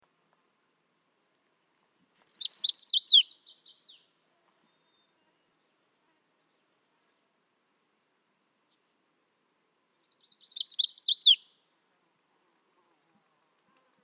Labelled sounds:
Magnolia Warbler (Setophaga magnolia)
- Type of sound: song
- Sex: male
- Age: adult
- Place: Natalie State Forest Campground, Luce County, Michigan, United States
- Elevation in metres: 220
- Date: 2021-05-29 11:55
- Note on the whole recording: Foraging directly overhead in a Jack Pine approximately 7m above ground